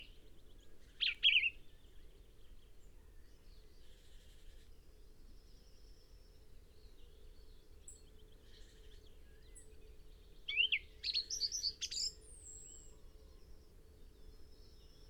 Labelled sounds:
Song Thrush (Turdus philomelos)
- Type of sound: song
- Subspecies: clarkei
- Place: Ryedale District (near West Lutton), North Yorkshire, England, United Kingdom
- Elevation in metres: 110
- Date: 2018-06-07 07:42